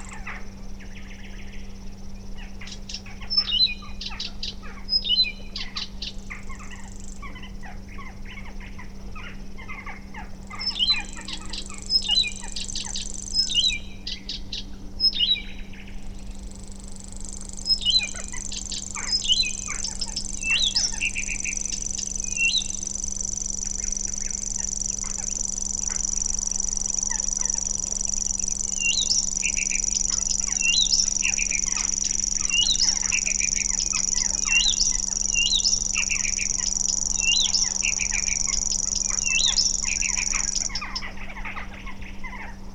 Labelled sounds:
Common Grasshopper Warbler (Locustella naevia)
- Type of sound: song